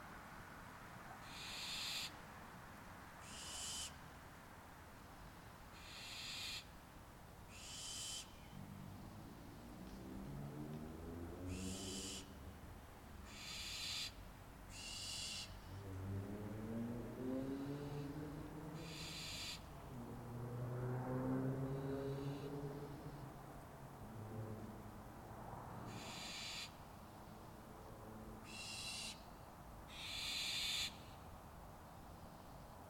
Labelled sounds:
Western Barn Owl (Tyto alba)